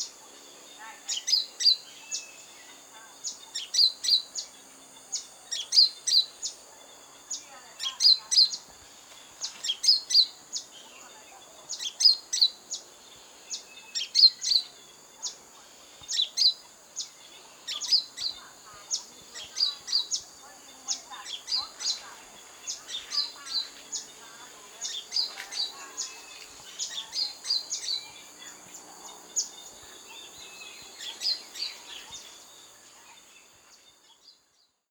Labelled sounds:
Brown-throated Sunbird (Anthreptes malacensis)